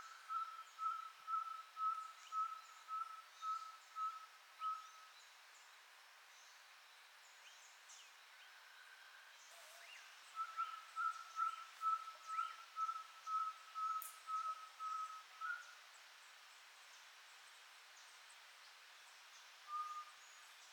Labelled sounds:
Subtropical Pygmy Owl (Glaucidium parkeri)
- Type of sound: song